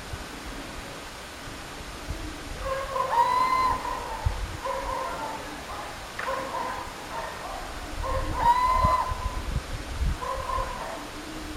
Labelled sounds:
Little Owl (Athene noctua)
- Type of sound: song